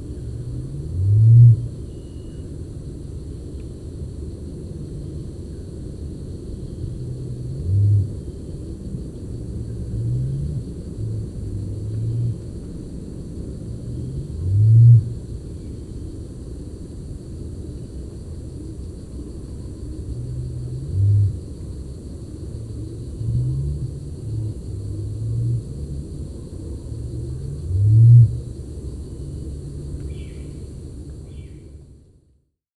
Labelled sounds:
Great Curassow (Crax rubra)
- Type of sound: booming